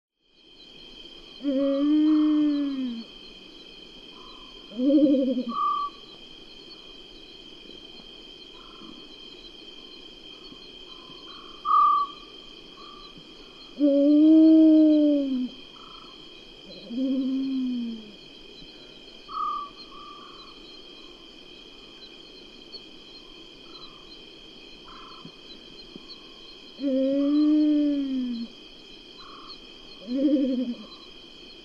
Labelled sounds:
Arabian Eagle-Owl (Bubo milesi)
- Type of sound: song
- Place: Taqah, Dhofar Governorate, Oman
- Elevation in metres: 140
- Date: 2023-01-28 19:00